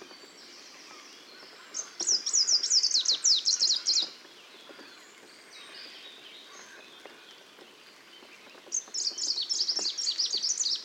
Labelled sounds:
Greenish Warbler (Phylloscopus trochiloides)
- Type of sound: song